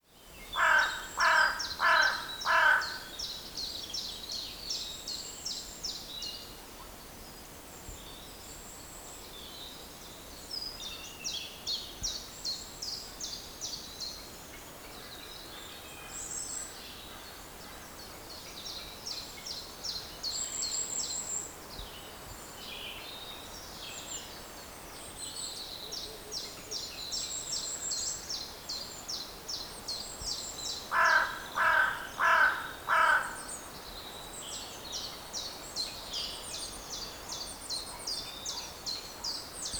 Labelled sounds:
Carrion Crow (Corvus corone)
- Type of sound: call
- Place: Fridefont, Cantal, Auvergne Rhône-Alpes, France
- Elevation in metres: 850
- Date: 2016-04-10 11:10